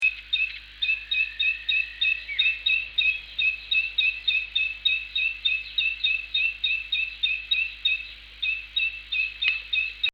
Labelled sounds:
Plain-backed Sunbird (Anthreptes reichenowi)
- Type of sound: alarm call
- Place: Tembe Elephant Park, South Africa
- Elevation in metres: 105
- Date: 2000-05-14 08:30